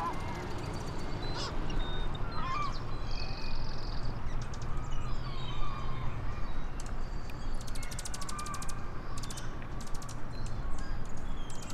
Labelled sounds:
Short-billed Gull (Larus brachyrhynchus)
- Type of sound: call